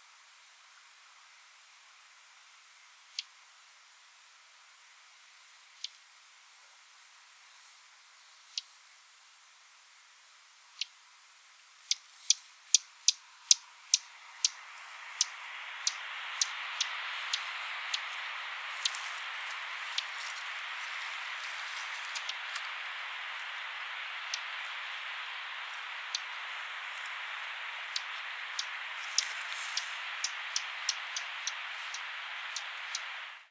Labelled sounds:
Dusky Warbler (Phylloscopus fuscatus)
- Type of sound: call